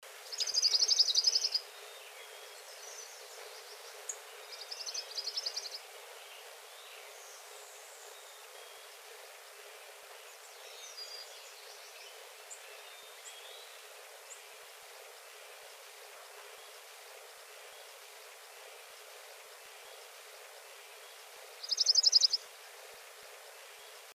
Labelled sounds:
Orange-crowned Warbler (Leiothlypis celata)
- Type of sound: call, song
- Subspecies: celata
- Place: Elsen's Hill, DuPage County, Illinois, United States
- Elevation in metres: 240
- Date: 2016-04-29 06:51